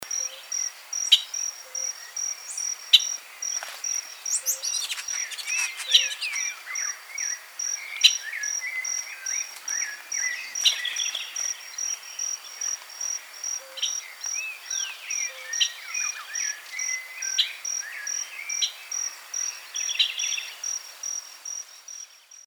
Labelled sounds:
White-lined Tanager (Tachyphonus rufus)
- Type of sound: call
- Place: Chapada Diamantina. Lençóis/Capão trail, Brazil
- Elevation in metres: 750
- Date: 2001-11-24 06:08